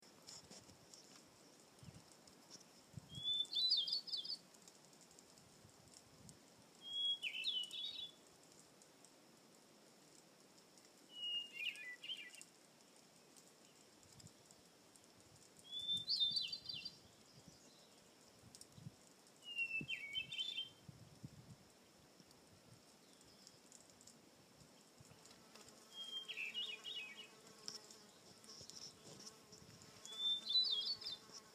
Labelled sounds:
Hermit Thrush (Catharus guttatus)
- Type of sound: song
- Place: Hualapai Mountains, Mohave County, Arizona, United States
- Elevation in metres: 2200
- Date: 2014-06-02 15:00
- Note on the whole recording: Bird was countersigning with another HETH and was sitting in a tree at eye level about 10m away